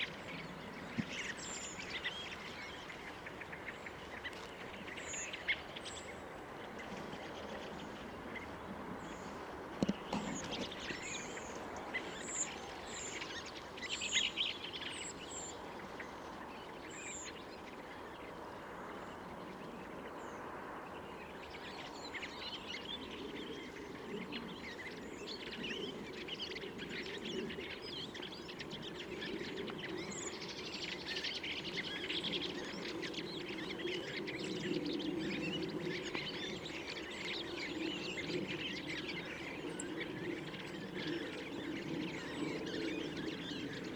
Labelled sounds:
Redwing (Turdus iliacus)